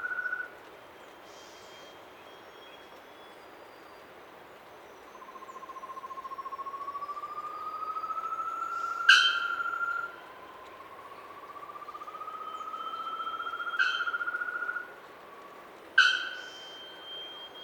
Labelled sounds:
Rufous-tailed Antthrush (Chamaeza ruficauda)
- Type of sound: song